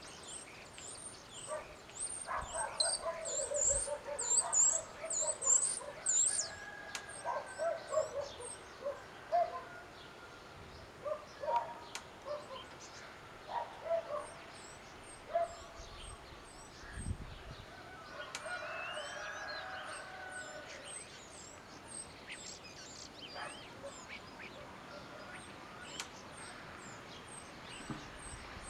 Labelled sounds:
Common Starling (Sturnus vulgaris)
- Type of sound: song